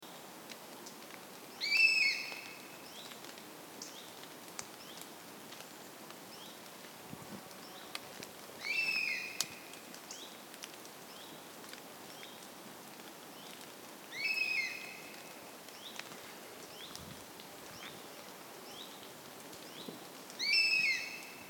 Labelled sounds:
European Honey Buzzard (Pernis apivorus)
- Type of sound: call
- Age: adult
- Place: Gemeinde Schlins (near Schlins), Feldkirch, Vorarlberg, Austria
- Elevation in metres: 600
- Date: 2015-07-27